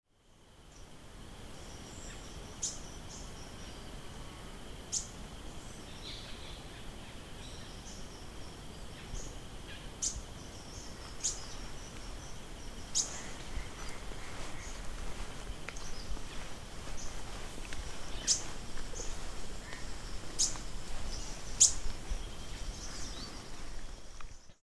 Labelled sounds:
Mrs. Gould's Sunbird (Aethopyga gouldiae)
- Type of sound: call
- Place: Doi Lang view point, Mae Ai District, Chiang Mai, Thailand
- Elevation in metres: 2100
- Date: 2008-11-16 09:55